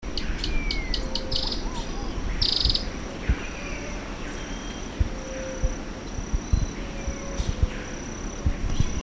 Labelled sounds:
Common Tody-Flycatcher (Todirostrum cinereum)
- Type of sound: song
- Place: Parauapebas, Para, Brazil
- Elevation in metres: 440
- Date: 2011-08-27 10:30